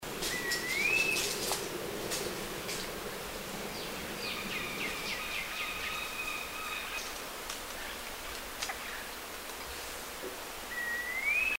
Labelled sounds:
Yucatan Flycatcher (Myiarchus yucatanensis)
- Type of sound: call
- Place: Tikal National Park, Peten, Guatemala
- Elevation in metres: 240
- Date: 2013-03-11 10:00
- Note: Unseen bird lost in the canopy, corrected by Dan Lane